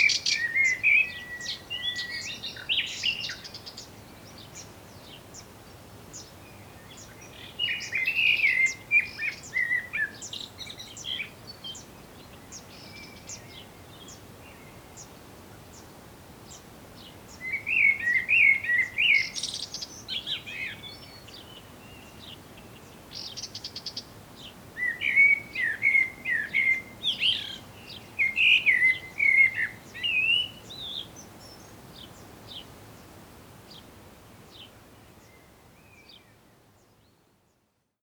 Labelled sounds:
Common Blackbird (Turdus merula)
- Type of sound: song